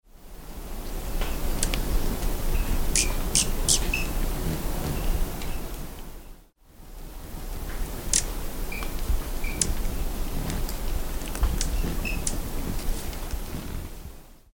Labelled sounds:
Tyrian Metaltail (Metallura tyrianthina)
- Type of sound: call
- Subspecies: quitensis
- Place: Esmeraldas: Cayapachupa, Cordillera de Toisán, Cotacachi-Cayapas Ecological Reserve, Ecuador
- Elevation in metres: 3200